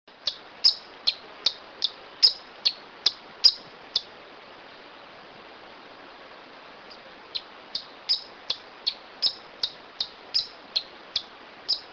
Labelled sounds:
White-vented Violetear (Colibri serrirostris)
- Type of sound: song
- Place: Brazil Brasília National Park, Brasília/DF., Brazil
- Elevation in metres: 1086
- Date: 2011-07-05 09:50